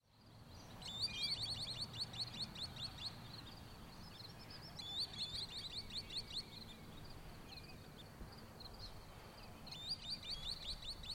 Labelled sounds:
Green Sandpiper (Tringa ochropus)
- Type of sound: flight call
- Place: Hilf - water treatment plant, Oman
- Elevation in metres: 10
- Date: 2016-09-13 09:00
- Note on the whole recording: 4 birds flying around settling lagoon and then taking off again and calling almost continually in flight. Also Common Redshank, Whiskered Tern, Common Sandpiper, Terek Sandpiper over same pool and calling more or less obviously